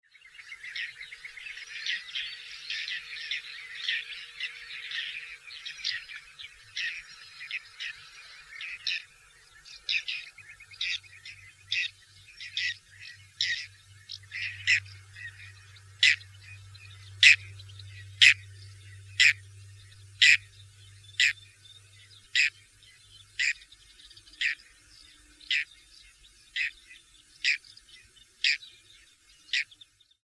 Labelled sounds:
Whiskered Tern (Chlidonias hybrida)
- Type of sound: flight call
- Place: El Rocio, Huelva, Andalusia, Spain
- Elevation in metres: 10
- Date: 2006-04-20
- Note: Somewhat over-filtered, i regret